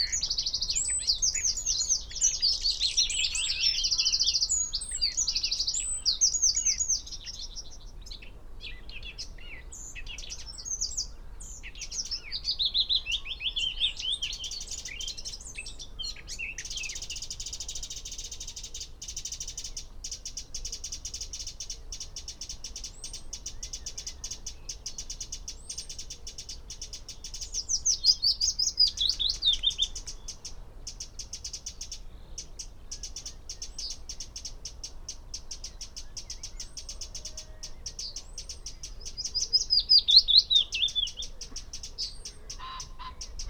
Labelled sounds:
Willow Warbler (Phylloscopus trochilus)
- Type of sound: song
- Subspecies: trochilus
- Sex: male
- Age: adult
- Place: Ryedale District, (near West Lutton), North Yorkshire, England, United Kingdom
- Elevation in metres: 100
- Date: 2020-04-23 06:18
- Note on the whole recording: Willow warbler song ... xlr mics in a SASS on a tripod to Zoom H5 ... not filtered ... background noise ... taken from extended recording ... voice